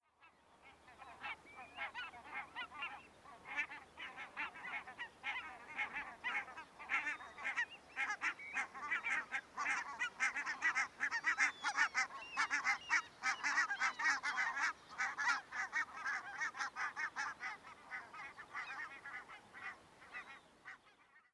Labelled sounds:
Barnacle Goose (Branta leucopsis)
- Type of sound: flight call
- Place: Haeska, Matsalu National Park, Estonia
- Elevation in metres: 0
- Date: 2019-05-07 10:00
- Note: A flock of migrants